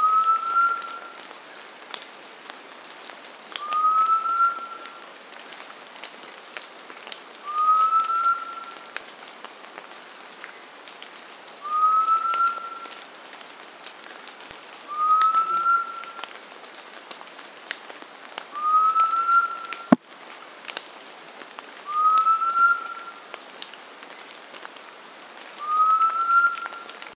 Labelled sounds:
White-necklaced Partridge (Arborophila gingica)
- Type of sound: call